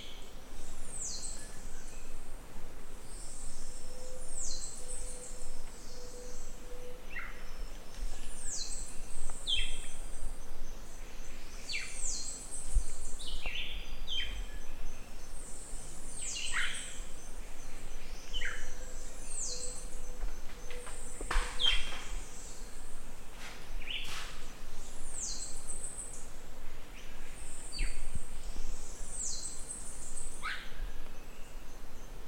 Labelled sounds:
Pearly-eyed Thrasher (Margarops fuscatus)
- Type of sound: song